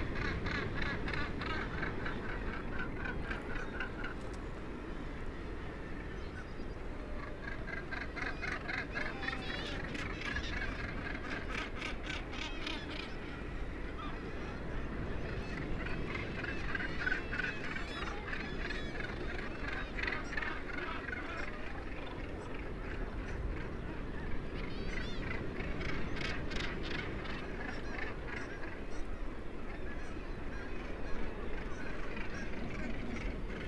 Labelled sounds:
Northern Gannet (Morus bassanus)